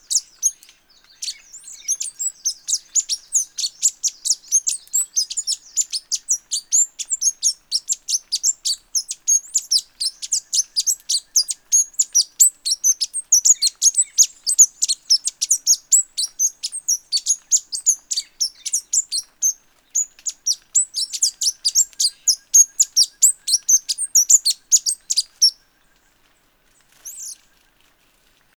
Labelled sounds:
Plushcap (Catamblyrhynchus diadema)
- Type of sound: song